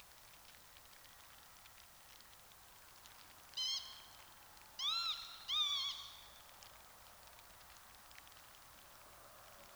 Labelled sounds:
Northern Lapwing (Vanellus vanellus)
- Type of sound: nocturnal flight call
- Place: Arrondissement de la Rochelle (near Saint-Xandre), Charente-Maritime, Nouvelle-Aquitaine, France
- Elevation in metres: 10
- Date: 2023-01-30 23:30